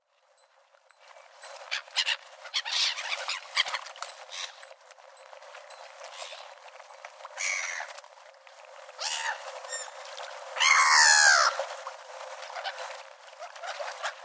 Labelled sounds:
Black-headed Gull (Chroicocephalus ridibundus)
- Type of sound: call
- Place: Immenstaad (Bodensee), Hafen, Baden-Wurttemberg, Germany
- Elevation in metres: 400
- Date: 2014-12-06 14:30
- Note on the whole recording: Quarrel around feed